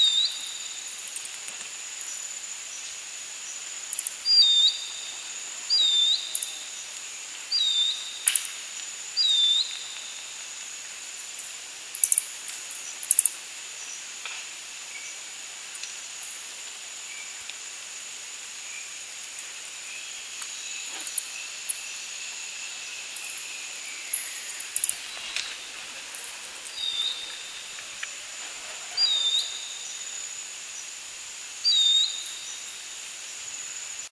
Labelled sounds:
Band-winged Nightjar (Systellura longirostris)
- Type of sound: song